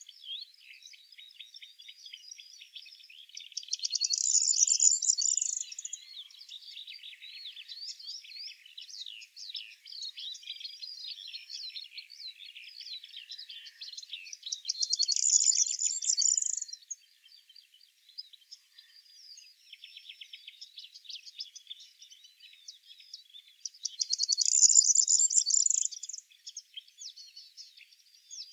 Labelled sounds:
Corn Bunting (Emberiza calandra)
- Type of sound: song